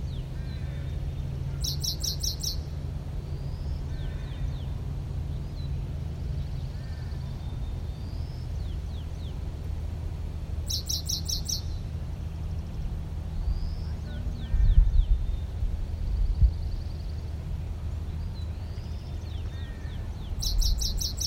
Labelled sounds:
Spotted Towhee (Pipilo maculatus)
- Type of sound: song